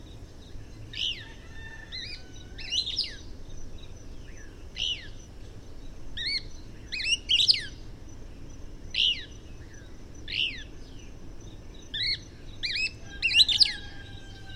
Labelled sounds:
Couch's Kingbird (Tyrannus couchii)
- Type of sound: song
- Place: General Bravo, Nuevo León, Mexico
- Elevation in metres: 260
- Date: 2017-05-14 06:00
- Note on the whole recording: wildtronics mono amplified Tascam DR05, audacity amplified dawn song